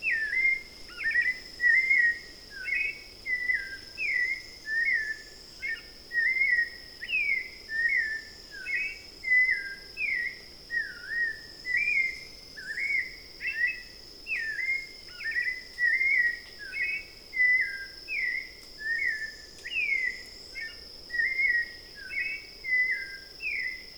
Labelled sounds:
White-necked Thrush (Turdus albicollis)
- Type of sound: song